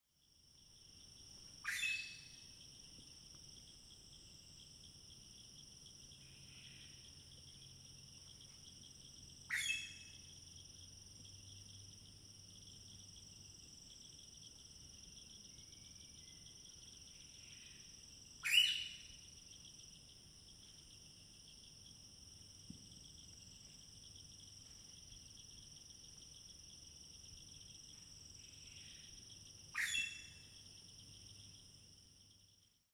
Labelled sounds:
Andaman Woodpecker (Dryocopus hodgei)
- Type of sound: call
- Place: South Andaman, Andaman and Nicobar Islands, India
- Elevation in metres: 180
- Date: 2016-10-27 07:30
- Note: Bird calling from tree just above road c2km from below top of Mt Harriet